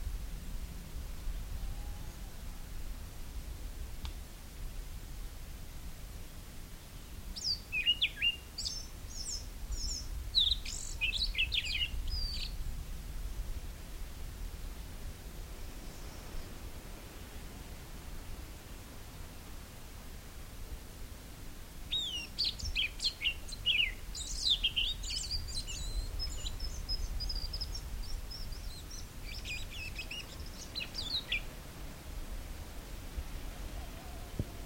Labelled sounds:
Yellow-legged Thrush (Turdus flavipes)
- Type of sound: song